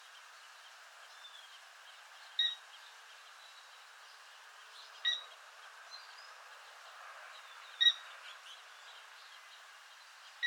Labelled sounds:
Sora (Porzana carolina)
- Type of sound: call
- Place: Iztapalapa (near Ciudad de México), Ciudad de México, Mexico
- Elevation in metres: 2200
- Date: 2022-10-10 11:02
- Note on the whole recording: inside reeds not seen